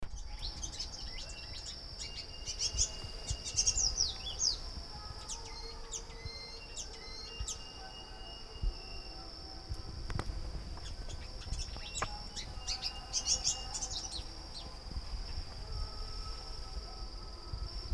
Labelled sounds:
Grey-green Scrubwren (Aethomyias arfakianus)
- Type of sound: song
- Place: Syoubri, Arfak Mountains, Indonesia
- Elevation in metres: 1600
- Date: 2018-10-16 09:00